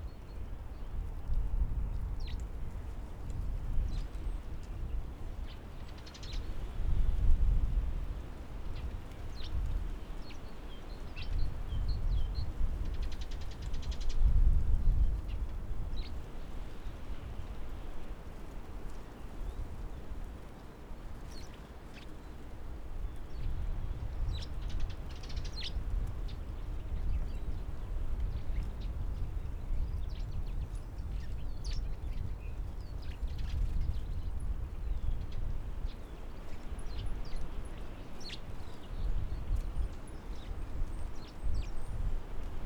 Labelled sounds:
Eurasian Tree Sparrow (Passer montanus)
- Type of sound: call